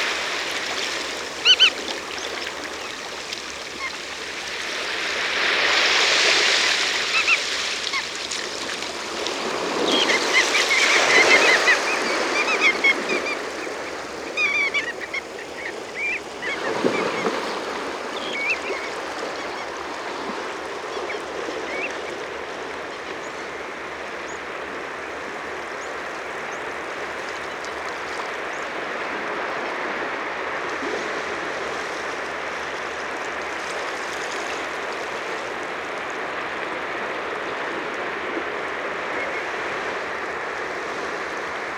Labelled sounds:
Bar-tailed Godwit (Limosa lapponica)